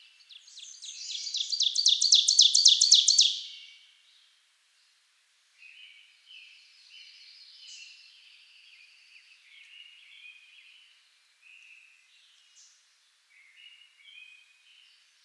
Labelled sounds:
Ovenbird (Seiurus aurocapilla)
- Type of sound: song